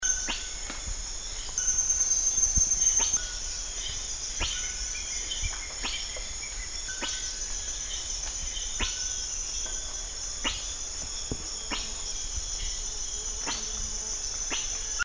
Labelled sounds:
Razor-billed Curassow (Mitu tuberosum)
- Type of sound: call
- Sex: male
- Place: Itaituba, Para, Brazil
- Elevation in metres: 70
- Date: 2012-10-10 11:30